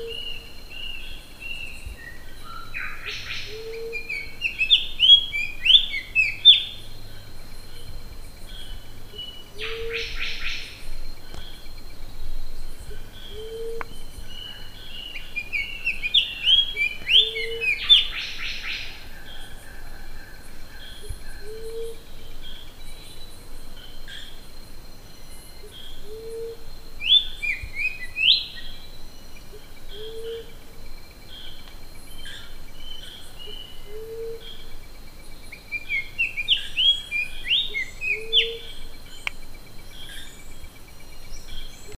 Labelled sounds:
Brown Fantail (Rhipidura drownei)
- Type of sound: song